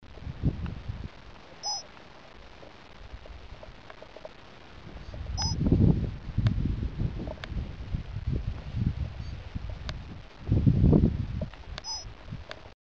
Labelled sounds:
Green-bearded Helmetcrest (Oxypogon guerinii)
- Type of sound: call
- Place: Paramo de Sumapaz, Colombia
- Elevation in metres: 3200
- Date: 2009-07-08 07:00
- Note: Inmmature, Audio recording with camera the pictures